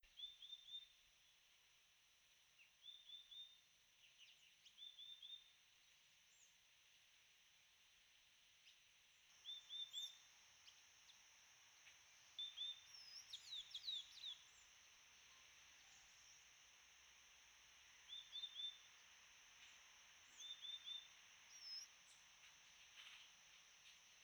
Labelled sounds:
Purple-throated Euphonia (Euphonia chlorotica)
- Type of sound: call
- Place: San Salvador de Jujuy, Doctor Manuel Belgrano, Jujuy, Argentina
- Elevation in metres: 1300
- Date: 2017-03-07 17:00
- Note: Grabado Chijra San Salvador de Jujuy 07/03/2017 17:00 hs Luis Fernández Campos macho vocalizando en una palta